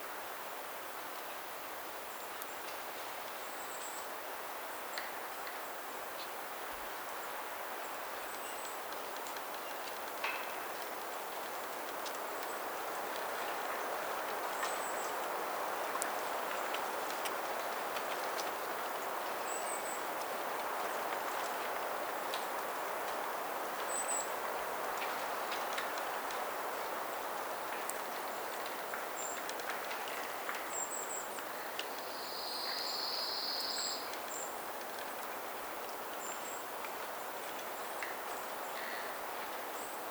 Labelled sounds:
Golden-crowned Kinglet (Regulus satrapa)
- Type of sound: call